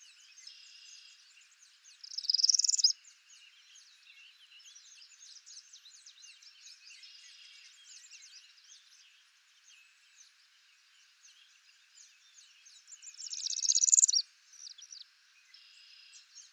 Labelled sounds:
Northern Parula (Setophaga americana)